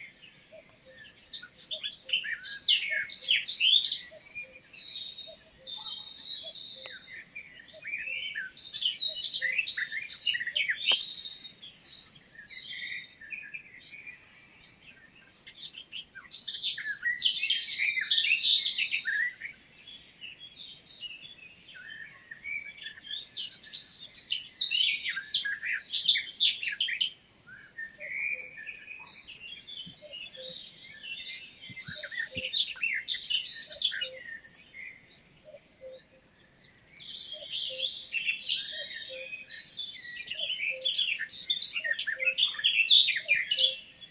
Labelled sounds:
Garden Warbler (Sylvia borin)
- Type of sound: song